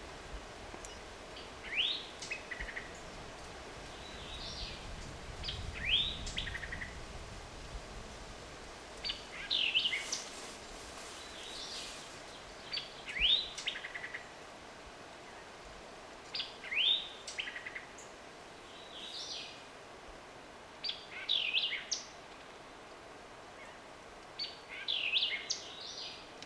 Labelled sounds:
White-eyed Vireo (Vireo griseus)
- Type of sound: song